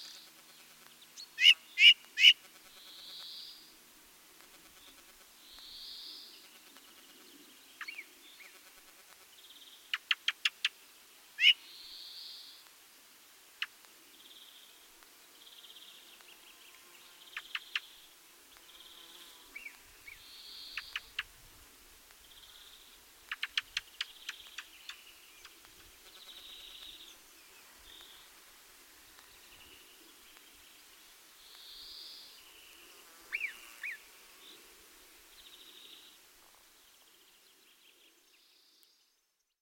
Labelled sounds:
Ring Ouzel (Turdus torquatus)
- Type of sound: song